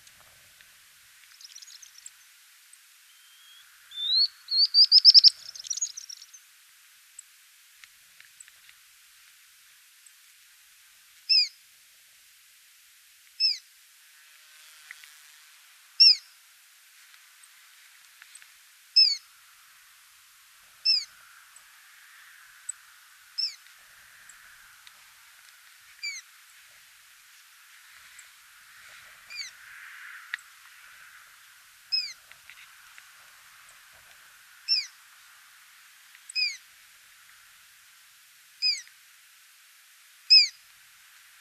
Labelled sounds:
Ochre-browed Thistletail (Asthenes coryi)